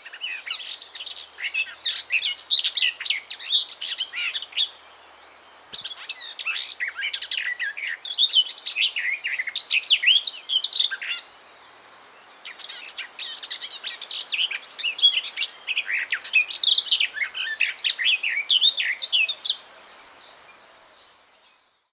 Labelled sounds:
Garden Warbler (Sylvia borin)
- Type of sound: song